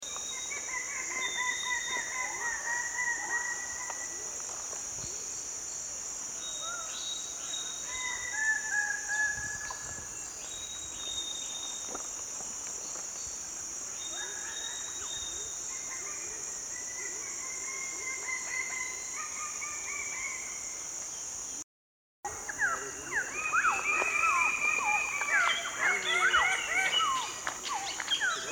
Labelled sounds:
Greater Bird-of-paradise (Paradisaea apoda)
- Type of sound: song
- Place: Boys Town Road, Kiunga, Western Province, Papua New Guinea
- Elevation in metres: 60
- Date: 1996-08-04
- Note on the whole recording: Reference: NG1: 1:08:25-1:08:59-